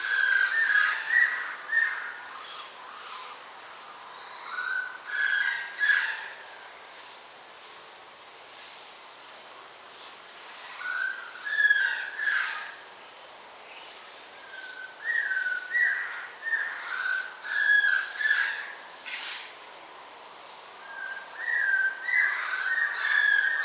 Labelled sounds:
Stork-billed Kingfisher (Pelargopsis capensis)
- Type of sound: song